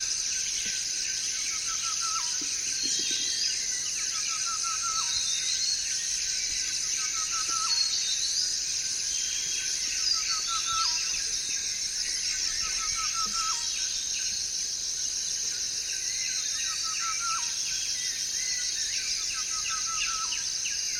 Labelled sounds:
Dark-throated Oriole (Oriolus xanthonotus)
- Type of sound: song
- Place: Myeik, Tanintharyi, Myanmar
- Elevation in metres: 340
- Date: 2015-05-18 06:30
- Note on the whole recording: This is a long recording requiring patience from the listener, but will be rewarded by a change in speed and later after 5:30 the tune changes! Quite amazing bird. Fortunately not many people talking for a long time!! There was actually a third motive but there was not enough time to continue recording